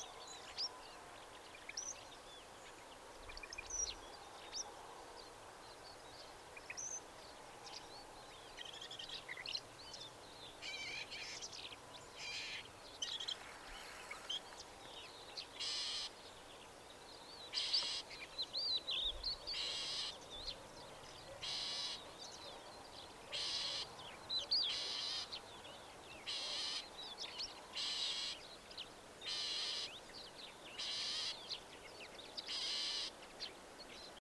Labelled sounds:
Iberian Grey Shrike (Lanius meridionalis)